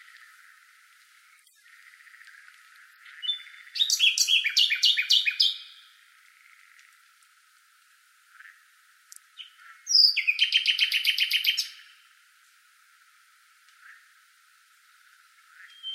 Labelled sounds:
Common Nightingale (Luscinia megarhynchos)
- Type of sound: song